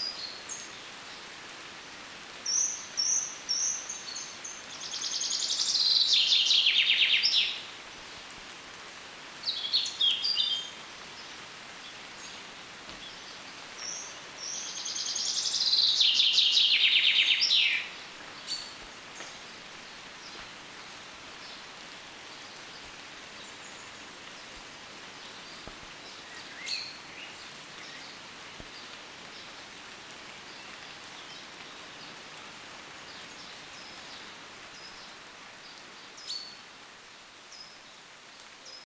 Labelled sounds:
Short-toed Treecreeper (Certhia brachydactyla)
- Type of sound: song